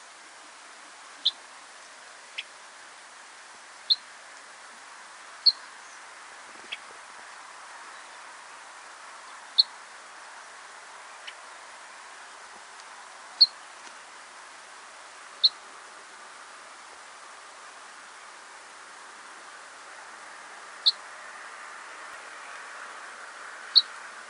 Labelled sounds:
Ortolan Bunting (Emberiza hortulana)
- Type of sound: call